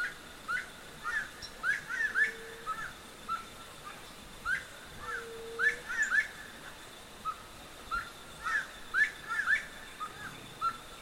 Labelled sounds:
Slaty-breasted Wood Rail (Aramides saracura)
- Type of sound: song